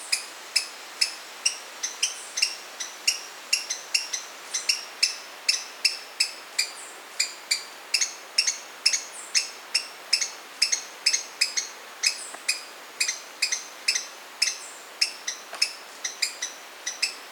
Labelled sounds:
Helmeted Pygmy Tyrant (Lophotriccus galeatus)
- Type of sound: call, song
- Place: Brownsweg, Brokopondo, Suriname
- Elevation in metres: 480
- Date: 2019-02-27 00:00